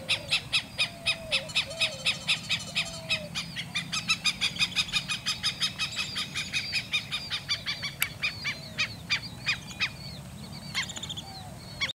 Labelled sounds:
Black-necked Stilt (Himantopus mexicanus)
- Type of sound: alarm call